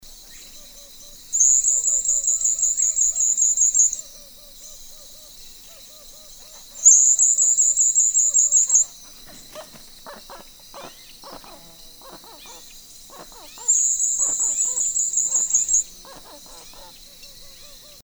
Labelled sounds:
White-throated Hummingbird (Leucochloris albicollis)
- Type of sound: canto
- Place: PE Intervales, Ribeirao Grande-SP, São Paulo, Brazil
- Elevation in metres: 950
- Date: 2017-03-24 06:20
- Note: habitat:Mata Atlântica - altitude; recorder:Sony PCM-M10; microphone:Sennheiser ME-066; volume setting:6.; weather:Ensolarado